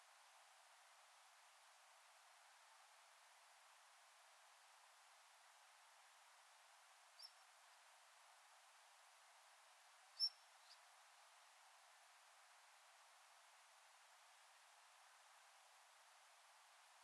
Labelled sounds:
Eurasian Coot (Fulica atra)
- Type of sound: flight call, nocturnal flight call
- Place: Great Britain (near Nafferton), East Riding of Yorkshire, England, United Kingdom
- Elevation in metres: 10
- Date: 2021-03-19 19:59
- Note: The high squeak flight call of Coot